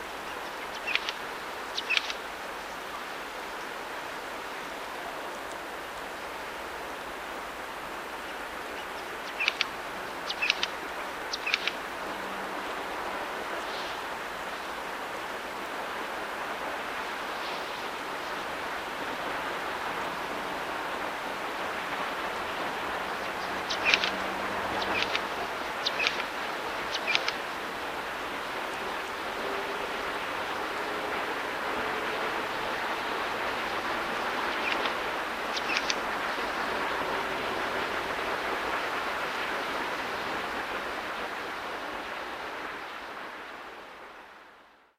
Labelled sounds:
Eurasian Jay (Garrulus glandarius)
- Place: Wawer's Bend, Warsaw, Poland
- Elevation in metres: 5
- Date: 2010-01-02 12:04